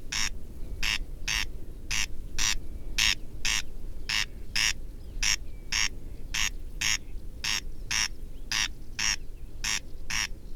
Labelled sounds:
Corn Crake (Crex crex)
- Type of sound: song